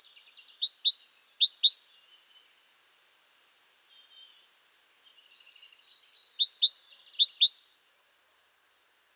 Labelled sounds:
Great Tit (Parus major)
- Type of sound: call
- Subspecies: major
- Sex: male
- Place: 1 rue de l'étang Réminiac, Morbihan, Bretagne, France
- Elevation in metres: 90
- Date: 2022-04-23 16:00